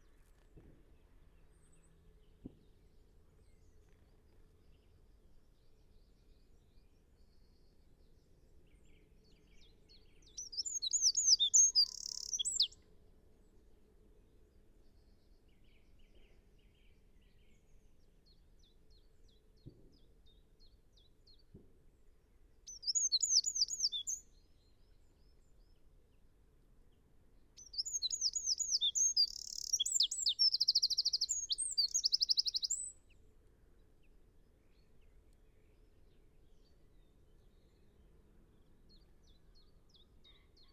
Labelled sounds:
Eurasian Wren (Troglodytes troglodytes)
- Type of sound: song